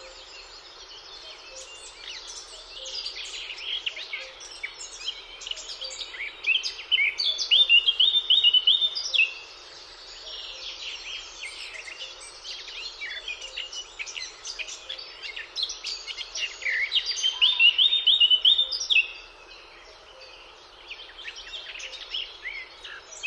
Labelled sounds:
Eurasian Blackcap (Sylvia atricapilla)
- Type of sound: song